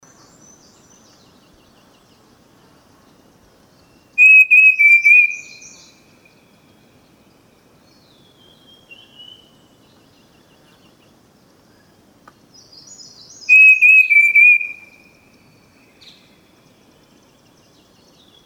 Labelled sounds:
Cachar Wedge-billed Babbler (Stachyris roberti)
- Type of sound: song
- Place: Mid Elevation, Mishmi Hills, Arunachal Pradesh, India
- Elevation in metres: 1850
- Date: 2017-05-23 10:30